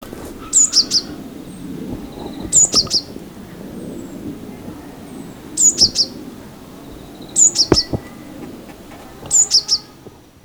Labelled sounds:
Japanese Tit (Parus minor)
- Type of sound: call
- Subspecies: commixtus
- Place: “ Near Cixi” Hangzhou Bay Wetlands Centre, China
- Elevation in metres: 3
- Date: 2010-10-11 11:00